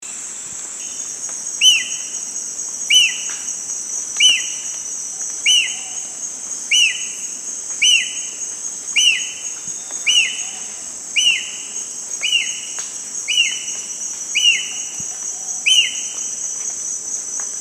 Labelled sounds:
White Hawk (Pseudastur albicollis)
- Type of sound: call
- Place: Machadinho d'Oeste, Rondônia, Brazil
- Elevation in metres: 90
- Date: 2014-02-06 09:52